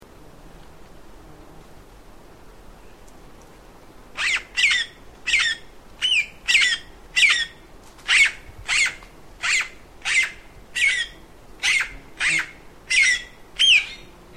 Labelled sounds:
Southern Mountain Cacique (Cacicus chrysonotus)
- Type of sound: alarm call, call
- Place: Río Milluni low camp, near Titi Amaya; Inquisivi, La Paz, Bolivia
- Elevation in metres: 3100
- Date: 1993-11-20 8:00
- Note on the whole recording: After playback. Also wing sounds.Consists of two parts